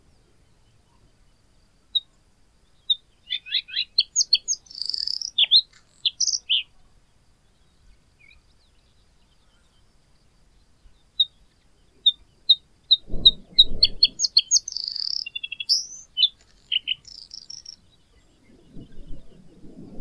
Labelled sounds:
Bluethroat (Luscinia svecica)
- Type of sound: song
- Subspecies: azuricollis
- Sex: male
- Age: adult
- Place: Sierra Norte (near Canencia), Madrid, Community of Madrid, Spain
- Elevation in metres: 1400
- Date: 2020-06-05 10:30
- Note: Macho cantando en lo alto de un piorno serrano ( Cytisus oromediterraneus ). Grabación se realizó en un collado de montaña a una altitud aproximada de 1600 metros. El hábitat está formado por manchas de matorral de montaña de Cytisus oromediterraneus y praderas frescas con presencia de pequeños arroyos y tollas en los alrededores. Edición con Audacity, reducción de ruido